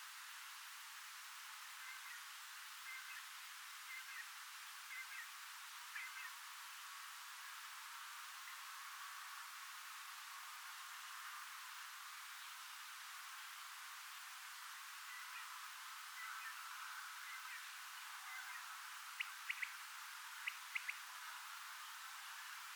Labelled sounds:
Common Quail (Coturnix coturnix)
- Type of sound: call, nocturnal flight call, song
- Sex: male
- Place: Tombeek Kerkstraat (near Overijse), Vlaams-Brabant, Vlaanderen, Belgium
- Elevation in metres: 50
- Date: 2021-05-14 04:30